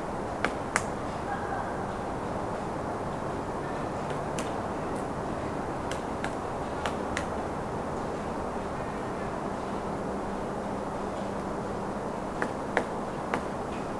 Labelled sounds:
Black Woodpecker (Dryocopus martius)
- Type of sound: call